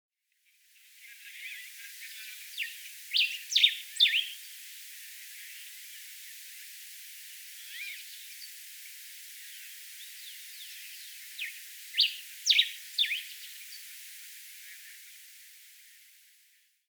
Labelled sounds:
Diuca Finch (Diuca diuca)
- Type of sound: song
- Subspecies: diuca
- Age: adult
- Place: Cerro Manquehue, Chile
- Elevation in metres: 1500
- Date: 2020-09-15 11:00